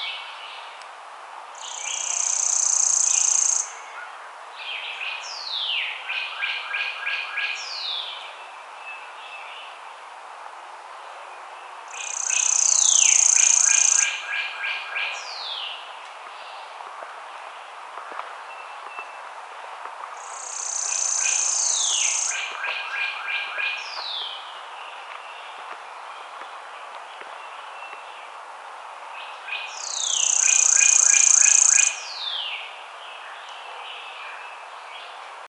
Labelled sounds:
Worm-eating Warbler (Helmitheros vermivorum)
- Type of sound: song